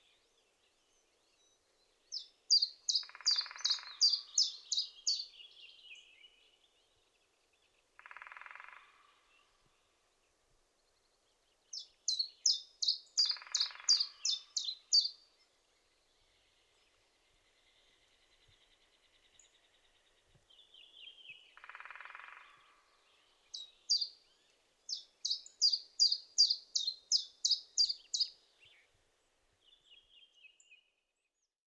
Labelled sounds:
Common Chiffchaff (Phylloscopus collybita)
- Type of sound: song